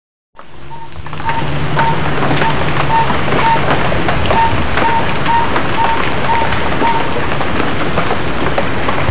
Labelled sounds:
Unspotted Saw-whet Owl (Aegolius ridgwayi)
- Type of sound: song
- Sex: male
- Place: Volcan Irazu National Park, Costa Rica
- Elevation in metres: 3400
- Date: 2016-09-23 21:30